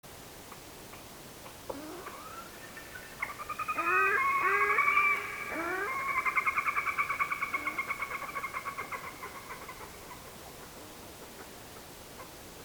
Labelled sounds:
Red-necked Grebe (Podiceps grisegena)
- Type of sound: duet
- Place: Momskiy Natsional'nyy Ulus, Sakha Republic, Russian Federation
- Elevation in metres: 500
- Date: 2021-06-12 23:00